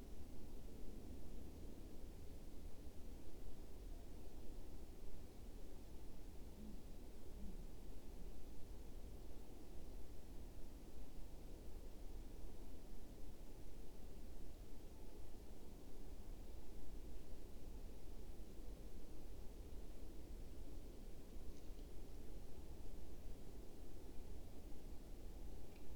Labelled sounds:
Great Grey Owl (Strix nebulosa)
- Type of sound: song